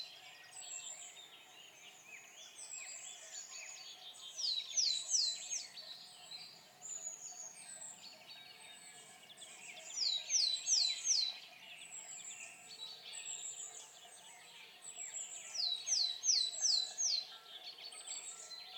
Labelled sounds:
Willow Tit (Poecile montanus)
- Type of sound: song